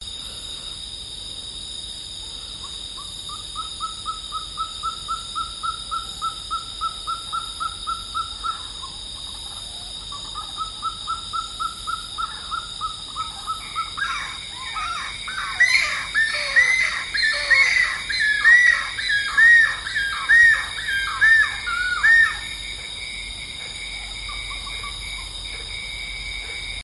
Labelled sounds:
Pale-vented Bush-hen (Amaurornis moluccana)
- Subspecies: ruficrissa
- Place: Little Mulgrave, Cairns Regional, Queensland, Australia
- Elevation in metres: 50
- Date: 2020-12-18 19:00
- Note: Early evening darkness call. Contact call then 'Donkey braying' call. White-lipped Treefrog in the background at the end